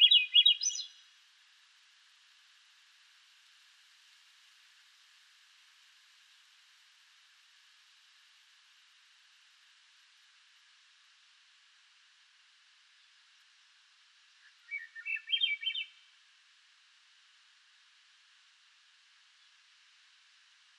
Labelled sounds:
Swainson's Thrush (Catharus ustulatus)
- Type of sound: song